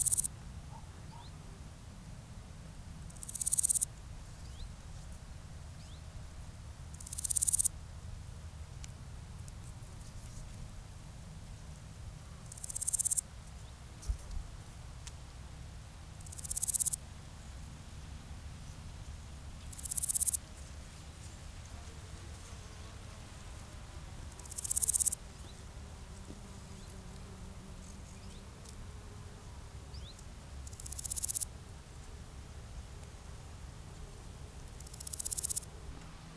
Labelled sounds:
Chrysochraon dispar
- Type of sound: calling song